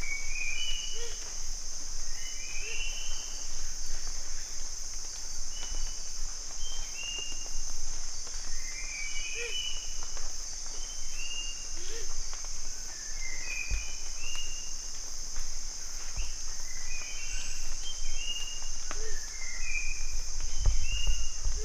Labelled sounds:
Bay Coucal (Centropus celebensis)
- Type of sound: call